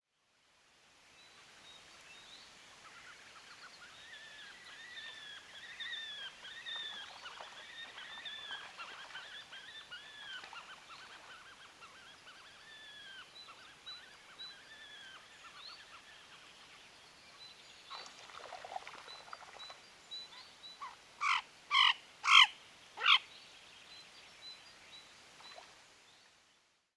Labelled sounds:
Horned Grebe (Podiceps auritus)
- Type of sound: call
- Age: adult, nestling
- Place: Nyköping Municipality, Södermanlands län, Sweden
- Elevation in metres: 10
- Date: 2022-06-10
- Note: Un adulto anidando emite llamadas, seguramente en respuesta de otra pareja que suena más lejos. Grabación realizada en una gran laguna rodeada de bosque. Algo de viento filtrado